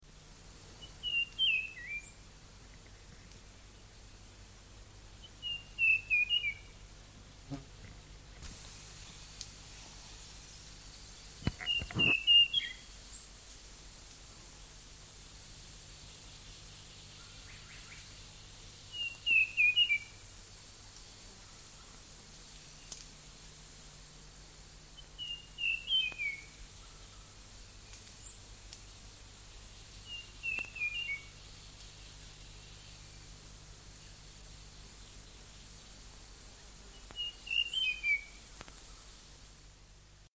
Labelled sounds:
Olive-flanked Ground Robin (Cossypha anomala)
- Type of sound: song
- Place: Ndundulu, Udzungwa Mts, Iringa Region, Tanzania
- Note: Typical low volume song